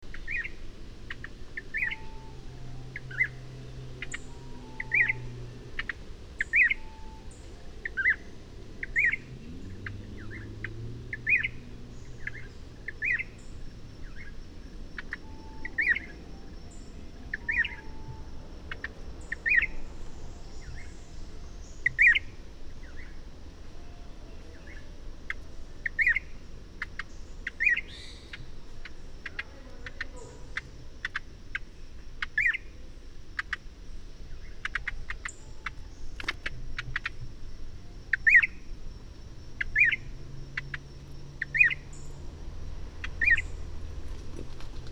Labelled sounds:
Grey-breasted Wood Wren (Henicorhina leucophrys)
- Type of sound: call, song
- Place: Limon, Maracay, Aragua, Venezuela
- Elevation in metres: 480
- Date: 2009-02-09 08:00